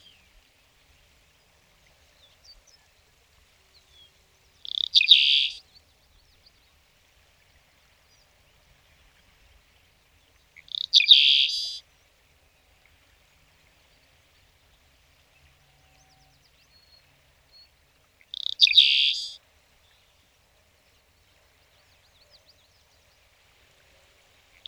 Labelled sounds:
Seaside Sparrow (Ammospiza maritima)
- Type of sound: song